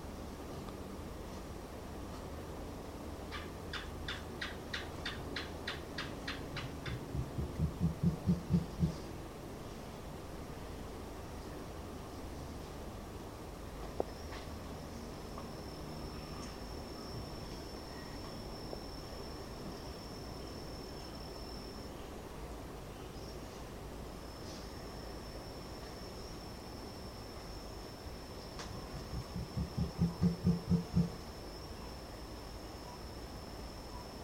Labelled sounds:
Southern Cassowary (Casuarius casuarius)
- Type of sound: alarm call